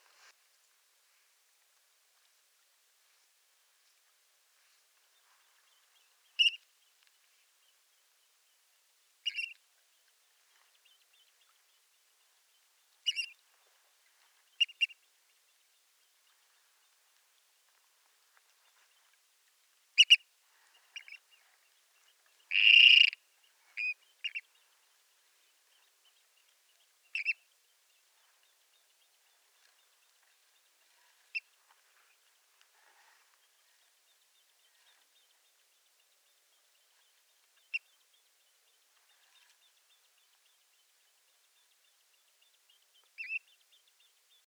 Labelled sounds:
Clark's Grebe (Aechmophorus clarkii)
- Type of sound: call